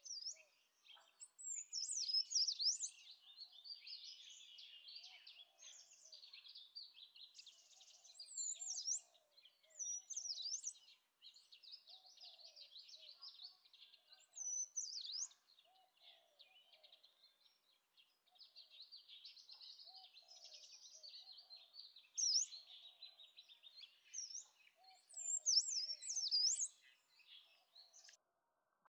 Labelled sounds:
Yellow-browed Warbler (Phylloscopus inornatus)
- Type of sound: song